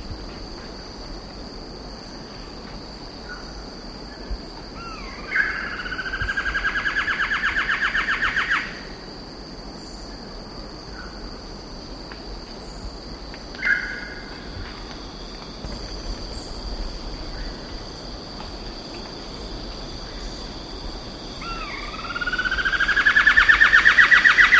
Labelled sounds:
Common Paradise Kingfisher (Tanysiptera galatea)
- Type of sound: song